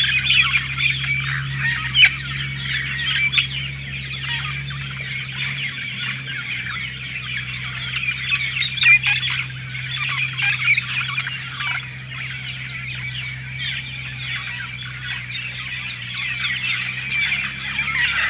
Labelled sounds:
Red-lored Amazon (Amazona autumnalis)
- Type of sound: call